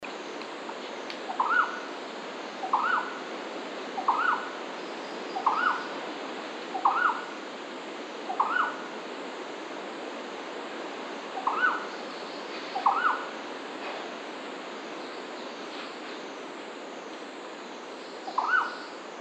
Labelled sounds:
Necklaced Barbet (Psilopogon auricularis)
- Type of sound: song
- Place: Trail to Mt Bidoup peak, Dalat, Vietnam
- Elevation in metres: 1800
- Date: 2014-03-06 12:40